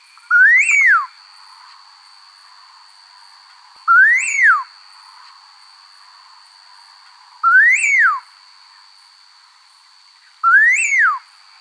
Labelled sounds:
Pauraque (Nyctidromus albicollis)
- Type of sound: call
- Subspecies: merrilli
- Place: Bigfoot, Atascosa, Texas, United States
- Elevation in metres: 160
- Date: 2011-07-16 21:12
- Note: This was a young Pauraque sitting on a dirt road at night. It made a series of these somewhat shortened calls before flying. After flying off the road it resumed calling in some longer grass and the call was slightly more typical. This is heard in recording XC112631